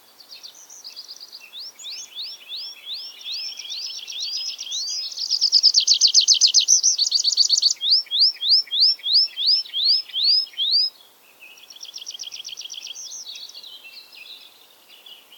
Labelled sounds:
Tree Pipit (Anthus trivialis)
- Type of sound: song